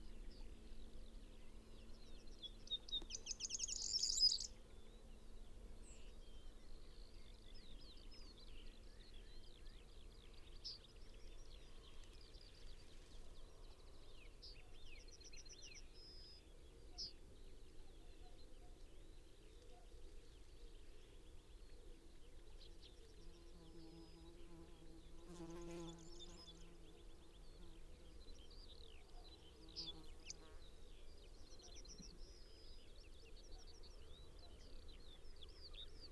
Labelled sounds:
Corn Bunting (Emberiza calandra)
- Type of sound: song
- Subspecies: calandra
- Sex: male
- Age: adult
- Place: Ryedale District (near West Lutton), North Yorkshire, England, United Kingdom
- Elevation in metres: 110
- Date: 2023-06-17 07:16